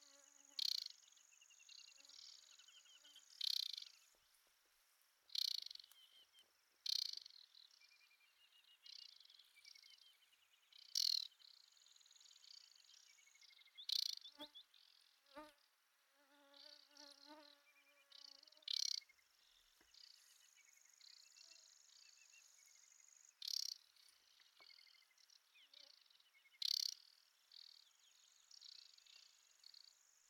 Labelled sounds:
Aquatic Warbler (Acrocephalus paludicola)
- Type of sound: song